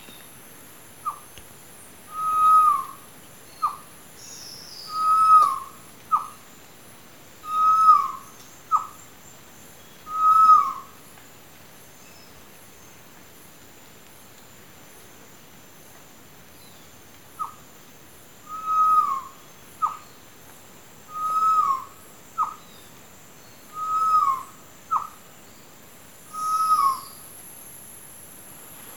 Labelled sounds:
Pavonine Quetzal (Pharomachrus pavoninus)
- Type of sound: song
- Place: Reserva Natural La Isla Escondida, Orito, Putumayo, Colombia
- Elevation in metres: 850
- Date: 2020-02-09 12:37